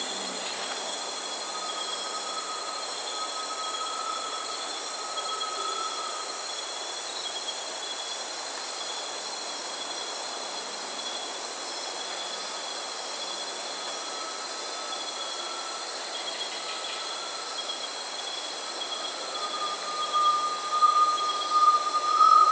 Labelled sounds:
Great Tinamou (Tinamus major)
- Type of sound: Call
- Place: La Selva, Heredia, Costa Rica
- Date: 2018-12-30 17:31
- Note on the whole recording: At least four birds